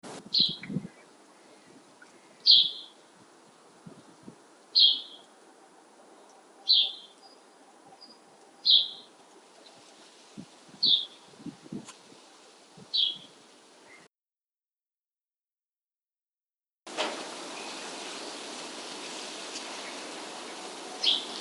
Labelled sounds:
House Sparrow (Passer domesticus)
- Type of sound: song
- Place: Augsburg, Vogelmauer 13, Germany
- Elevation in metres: 480
- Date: 2018-01-01 08:30
- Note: at my balcony -....birds in gardens of neighbors ... city habitat - sound was trapped for 2 1/2 hours -- [NO!! BIRD SEEN!] -{new years day!}